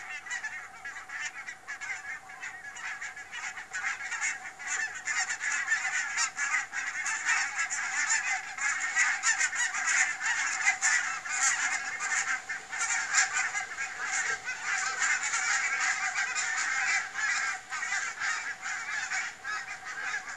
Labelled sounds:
Barnacle Goose (Branta leucopsis)
- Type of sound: flight call
- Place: Plön District (near Wendtorf), Schleswig-Holstein, Germany
- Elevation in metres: 0
- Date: 2023-02-11 17:54